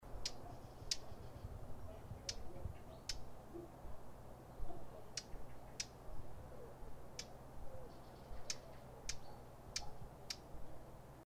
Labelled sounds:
Eurasian Blackcap (Sylvia atricapilla)
- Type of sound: call
- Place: Collbató, Baix Llobregat, Catalunya, Spain
- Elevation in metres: 450
- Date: 2009-11-21 11:00